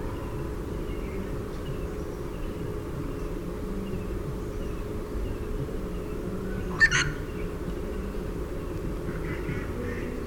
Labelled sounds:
Grey Treepie (Dendrocitta formosae)
- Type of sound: call